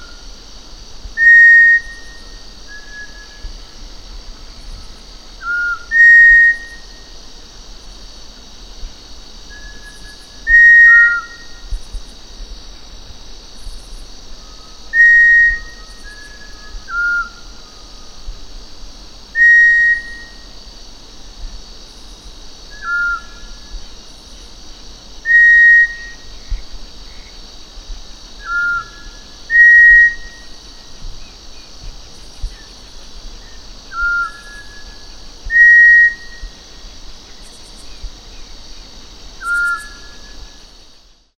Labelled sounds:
Cinereous Tinamou (Crypturellus cinereus)
- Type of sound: song